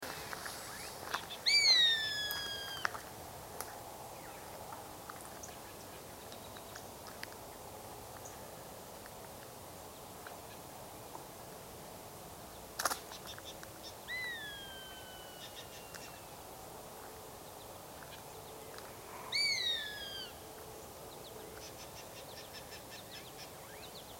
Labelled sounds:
Grey Hawk (Buteo plagiatus)
- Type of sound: call
- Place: Bentsen Rio Grande Valley State Park, Hidalgo County, Texas, United States
- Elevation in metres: 40
- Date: 2014-11-25 09:26
- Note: Two birds calling to each other (one more distant in this recording), of which the closest one to the recordist was seen sitting in top of bare tree while making this recording. A little while later both birds were sitting next to each other in that same tree (not during this recording). Cloudy weather. Recorded with internal microphone of Edirol R09-HR